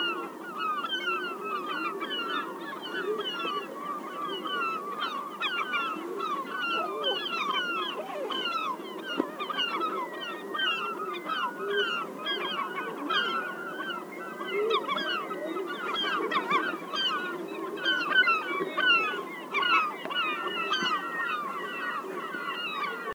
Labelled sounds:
American Herring Gull (Larus smithsonianus)